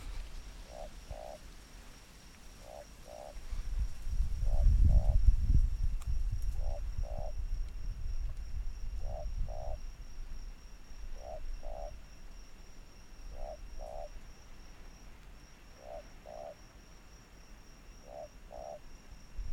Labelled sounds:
Australian Boobook (Ninox boobook)
- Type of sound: song
- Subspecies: ocellata
- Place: Sabu Barat, Kabupaten Sabu Raijua, Nusa Tenggara Timur, Indonesia
- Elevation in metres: 80
- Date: 2009-08-04 22:00
- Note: This bird was also photographed